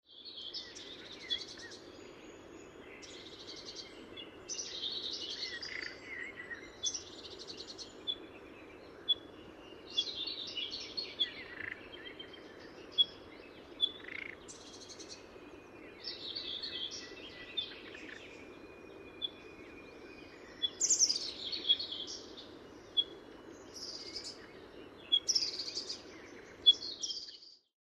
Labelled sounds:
Common Nightingale (Luscinia megarhynchos)
- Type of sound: call
- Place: Sarytogay, Uygur District, Almaty Province, Kazakhstan
- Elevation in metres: 750
- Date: 2022-05-17 06:30
- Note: Two call-types; a high, short "hui" and a rattle